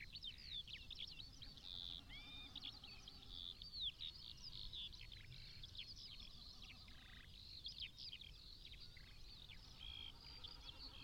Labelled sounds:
Common Snipe (Gallinago gallinago)